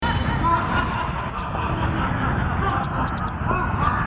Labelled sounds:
Fire-breasted Flowerpecker (Dicaeum ignipectus)
- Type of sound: call
- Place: Dehradun, Dehradun, Uttarakhand, India
- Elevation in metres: 700
- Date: 2015-11-11 07:30